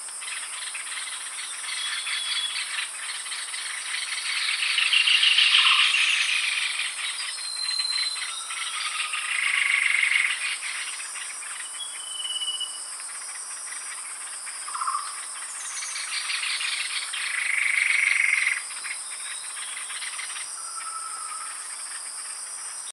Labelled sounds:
White-bibbed Babbler (Stachyris thoracica)
- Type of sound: call